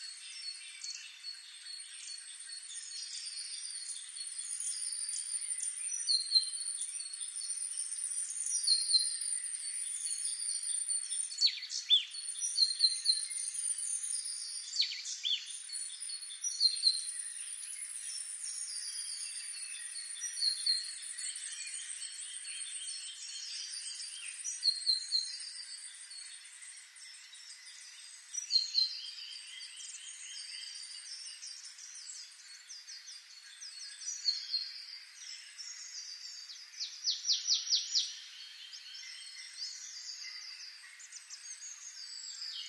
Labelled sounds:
Marsh Tit (Poecile palustris)